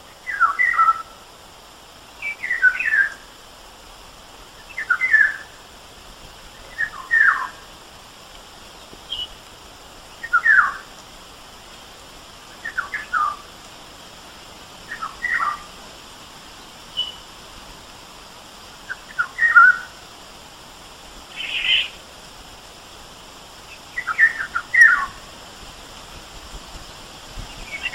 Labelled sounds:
Eurasian Golden Oriole (Oriolus oriolus)
- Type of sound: song